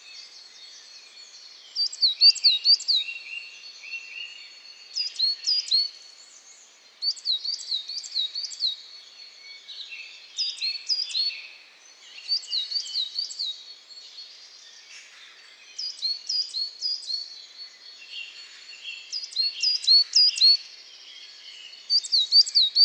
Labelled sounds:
Coal Tit (Periparus ater)